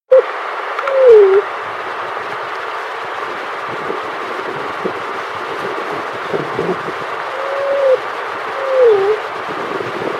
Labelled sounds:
Lesser Roadrunner (Geococcyx velox)
- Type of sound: song
- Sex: male
- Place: Carretera 16-Km 198, Sonora, Mexico
- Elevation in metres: 1000
- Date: 2015-08-15 14:00
- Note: Beginning of recording is midway through a vocalization bout. Amplification, low and high pass filters used in Audacity, some background clacking sounds (thin segments) excised between vocalizations. Tropical decidous forest. At least two birds were seen (likely pair and/or family). Same bird as recorded by David Vander Pluym, but different bouts of vocalizations recorded